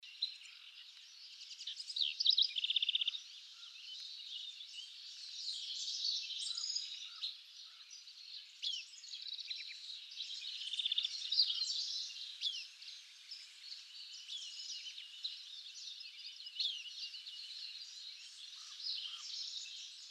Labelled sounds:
Hammond's Flycatcher (Empidonax hammondii)
- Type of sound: call
- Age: adult
- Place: Lower Penstemon CG, South Hills, Idaho, United States
- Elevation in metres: 2000
- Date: 2018-06-14 05:01
- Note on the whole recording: foraging 5-6 m up in aspens and pines; presumably one of the individuals just recorded; giving a few peep calls early, then some peer of peer-pewit, and then many rather hard peep notes; seen as well as heard